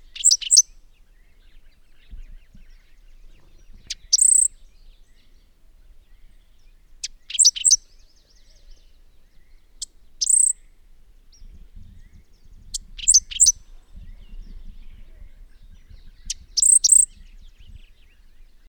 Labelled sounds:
Five-striped Sparrow (Amphispizopsis quinquestriata)
- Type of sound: song